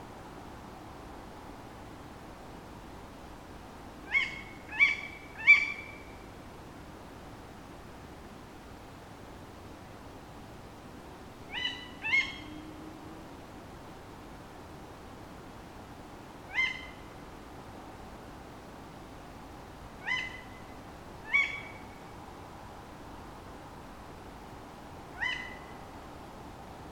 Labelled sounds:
Tawny Owl (Strix aluco)
- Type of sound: call